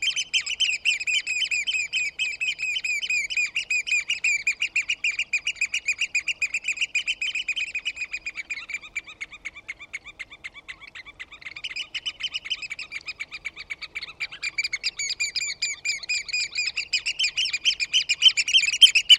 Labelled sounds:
Eurasian Oystercatcher (Haematopus ostralegus)
- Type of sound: call